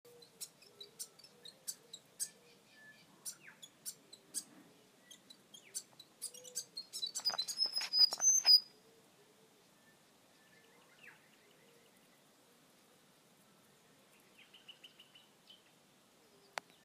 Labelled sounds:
Grey Fantail (Rhipidura albiscapa)
- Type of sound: call, song
- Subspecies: albicauda
- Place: Arumbera, Alice Springs Municipality, Northern Territory, Australia
- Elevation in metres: 700
- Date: 2014-05-16 09:20
- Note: Opportunistic iPhone recording. Sheltered spot on rocky ridge overlooking Pine Valley